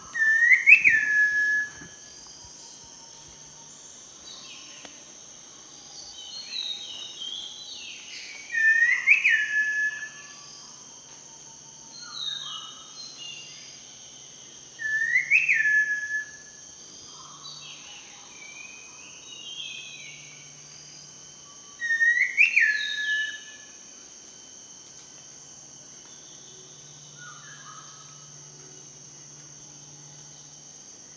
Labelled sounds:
Large Wren-Babbler (Turdinus macrodactylus)
- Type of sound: song
- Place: Sungai Relau, Pahang, Malaysia
- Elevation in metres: 180
- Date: 2011-09-01 09:05